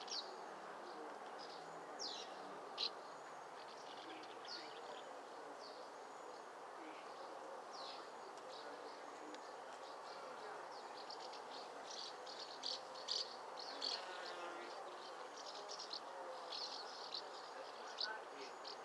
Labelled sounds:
Common House Martin (Delichon urbicum)
- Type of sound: flight call